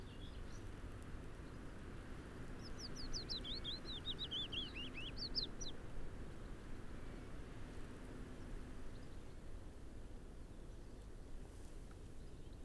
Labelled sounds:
Willow Warbler (Phylloscopus trochilus)
- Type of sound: song
- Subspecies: trochilus
- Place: Ryedale District, (near Helperthorpe), North Yorkshire, England, United Kingdom
- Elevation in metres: 80
- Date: 2019-05-08 06:40